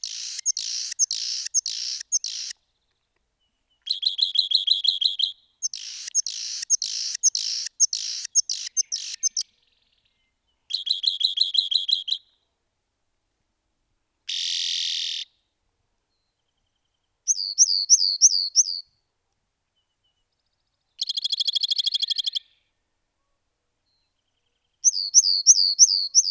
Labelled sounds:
Rock Wren (Salpinctes obsoletus)
- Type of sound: song